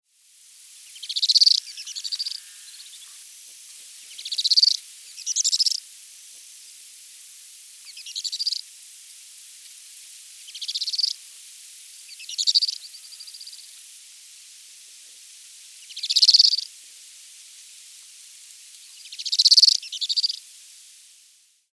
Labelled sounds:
Hudson's Canastero (Asthenes hudsoni)
- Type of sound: de Mayo, Buenos Aires ? song
- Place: Puente Barral, Argentina
- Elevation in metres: 25
- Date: 2006-02-17